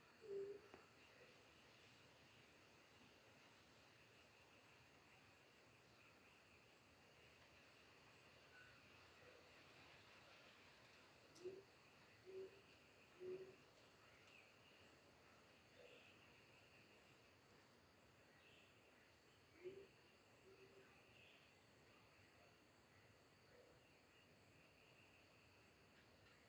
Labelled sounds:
Black-billed Coucal (Centropus bernsteini)